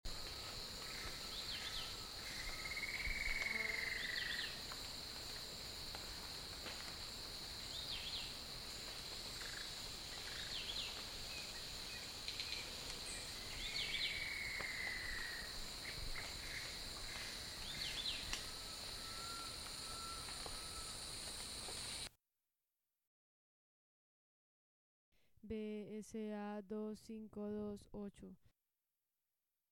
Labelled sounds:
Spot-backed Antwren (Herpsilochmus dorsimaculatus)